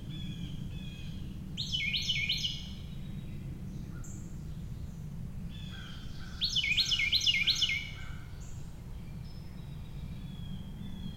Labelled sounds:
Carolina Wren (Thryothorus ludovicianus)